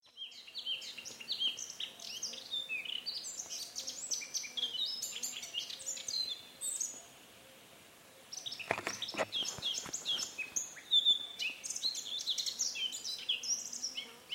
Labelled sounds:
Eurasian Blackcap (Sylvia atricapilla)
- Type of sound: aberrant, song
- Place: Kaisma Parish, Pärnu maakond, Estonia
- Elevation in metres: 30
- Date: 2016-05-29 07:00